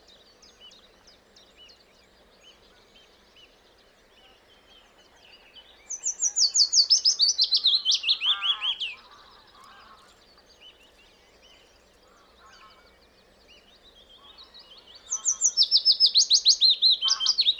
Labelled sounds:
Willow Warbler (Phylloscopus trochilus)
- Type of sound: song